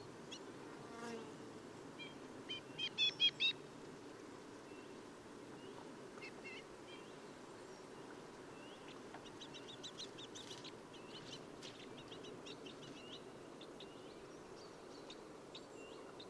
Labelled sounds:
Two-barred Crossbill (Loxia leucoptera)
- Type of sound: call